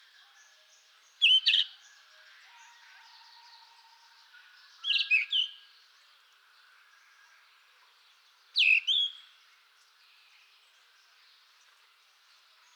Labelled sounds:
Yellow-rumped Flycatcher (Ficedula zanthopygia)
- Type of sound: song
- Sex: male
- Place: Gayvoron, Spassky District, Primorskiy kray, Russian Federation
- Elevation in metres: 90
- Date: 2011-05-25 08:00
- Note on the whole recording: Deciduous broadleaf woodland at village edge. Normalised, 24dB HP 1kHz